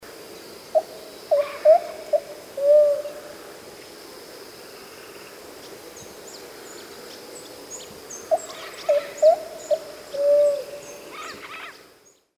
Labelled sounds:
Plumbeous Pigeon (Patagioenas plumbea)
- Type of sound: song
- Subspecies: plumbea
- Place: Santa Catarina; near Urubici, Brazil
- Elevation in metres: 915
- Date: 2002-11-28 17:42
- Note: Degraded montane scrub. Single bird on bare tree